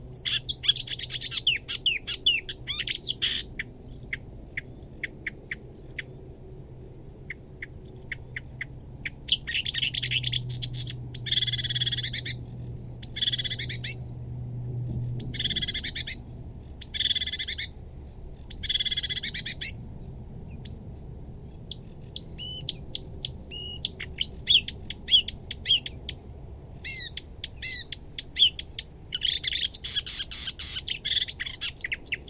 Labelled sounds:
Marsh Warbler (Acrocephalus palustris)
- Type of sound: song